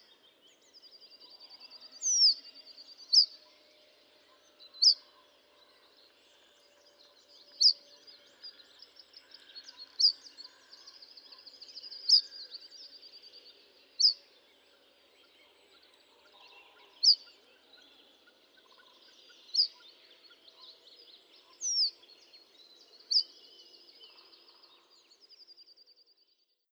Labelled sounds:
Common Reed Bunting (Emberiza schoeniclus)
- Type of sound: call